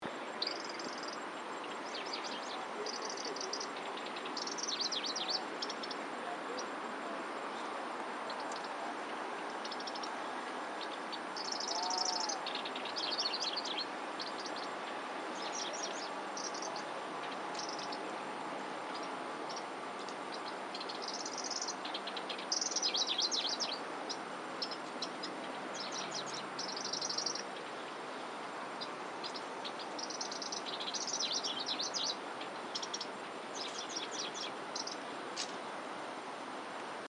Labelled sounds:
Pallas's Grasshopper Warbler (Helopsaltes certhiola)
- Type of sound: song
- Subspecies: rubescens
- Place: Singapore Sports Hub, Singapore
- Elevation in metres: 10
- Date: 2017-03-16 07:35
- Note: wintering individual waking up in very small reed bed in urban location